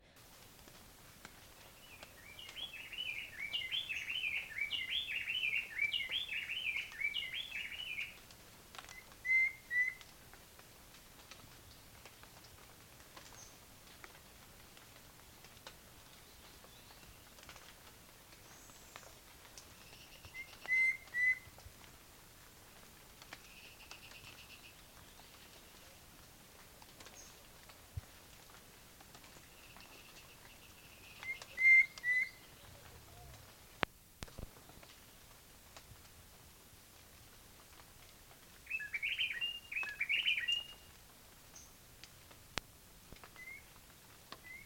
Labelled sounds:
Yellow-breasted Antpitta (Grallaria flavotincta)
- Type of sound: call, song
- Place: Nariño, Ricaurte, Reserva Natural La Planada, Al sur de Ricaurte, Colombia
- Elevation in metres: 1800
- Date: 1992-06-21